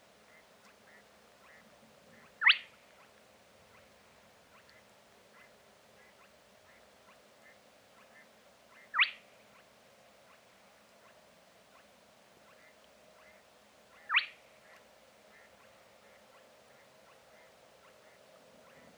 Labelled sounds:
Spotted Crake (Porzana porzana)
- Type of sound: song